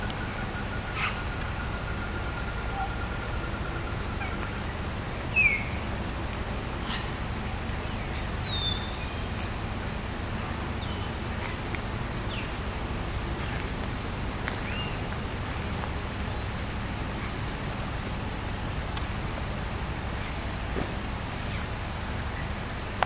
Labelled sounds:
Grey Parrot (Psittacus erithacus)
- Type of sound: call
- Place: Sempaka Remnant Forest Malabo, Equatorial Guinea
- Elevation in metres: 60
- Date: 2016-10-26 16:30
- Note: unknown whistles